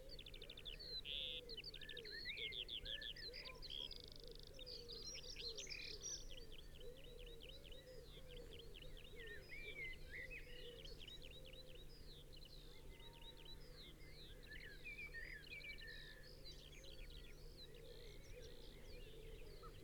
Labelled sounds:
Eurasian Skylark (Alauda arvensis)
- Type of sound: song